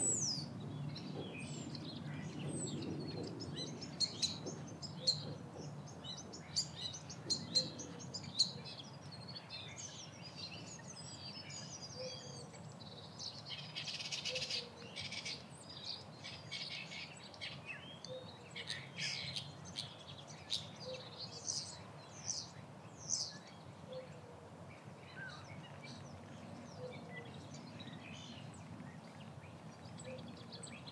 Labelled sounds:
Common Starling (Sturnus vulgaris)